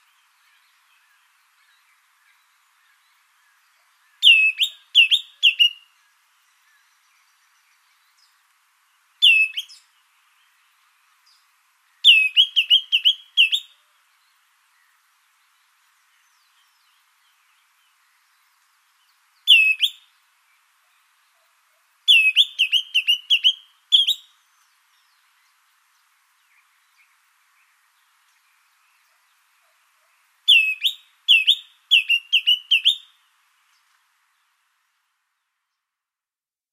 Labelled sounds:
Greenish Schiffornis (Schiffornis virescens)
- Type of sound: song